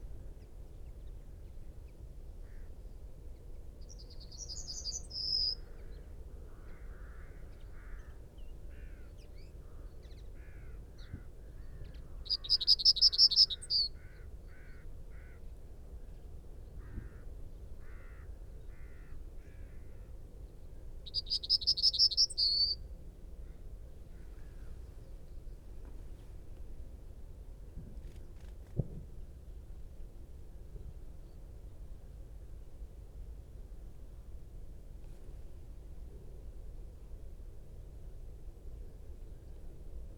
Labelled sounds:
Yellowhammer (Emberiza citrinella)
- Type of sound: song